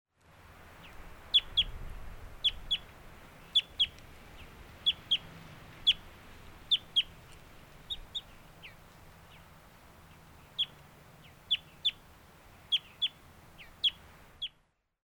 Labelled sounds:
Red Crossbill (Loxia curvirostra)
- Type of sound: call, flight call
- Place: Grand Canyon Sewage Lagoons, Coconino County, Arizona, United States
- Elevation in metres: 2000
- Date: 2017-10-15 09:35
- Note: Calls given from a female-plumaged bird sitting alone in a snag. Surrounding habitat: ponderosa woodland